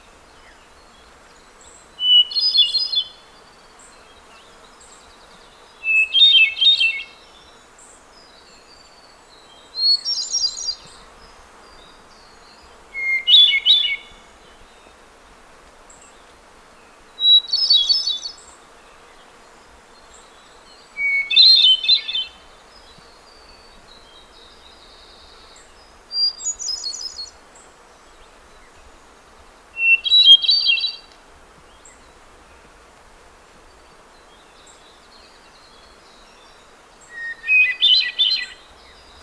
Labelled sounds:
Hermit Thrush (Catharus guttatus)
- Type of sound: song